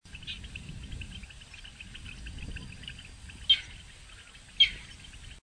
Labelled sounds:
Striated Heron (Butorides striata)
- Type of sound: call, flight call
- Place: Estancias Cuenca, Felipe Yofre, Mercedes, Corrientes, Argentina
- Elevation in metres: 70
- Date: 1998-05-11 09:00